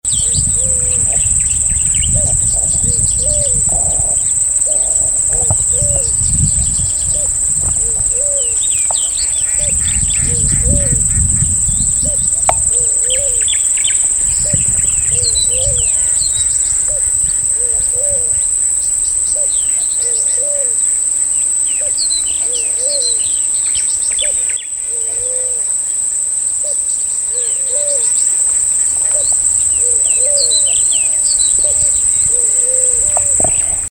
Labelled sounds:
Philippine Collared Dove (Streptopelia dusumieri)
- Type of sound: call
- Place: Malasi Lake, Cabagan, Isabela Province, Luzon, Philippines
- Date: 2008-01-05
- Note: bird calling from tree